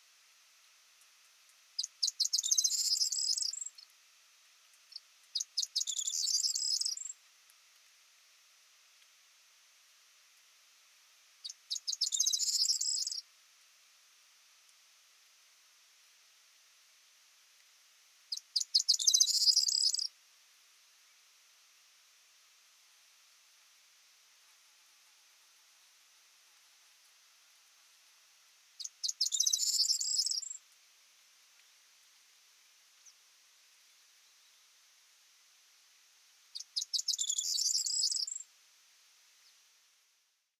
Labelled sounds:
Corn Bunting (Emberiza calandra)
- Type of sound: song